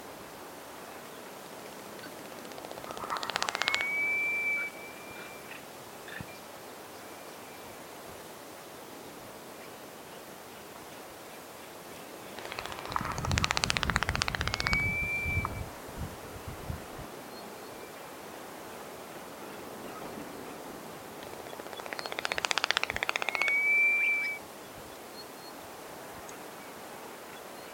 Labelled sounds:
Eastern Clapper Lark (Mirafra fasciolata)
- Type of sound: song
- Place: Wolmaransstad, Southern DC, North West, South Africa
- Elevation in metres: 1500
- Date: 2018-10-20 09:30
- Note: Displaying for mate